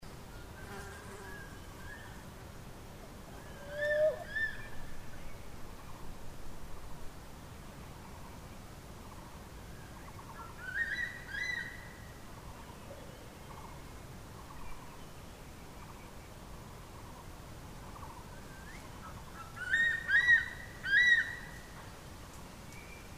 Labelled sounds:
Crested Serpent Eagle (Spilornis cheela)
- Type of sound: song
- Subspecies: hoya
- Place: Fuyuan Forest Park, Hualien County, Taiwan
- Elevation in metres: 350
- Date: 2012-03-29 11:30
- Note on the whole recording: there's a one noted mysterious whistle in the background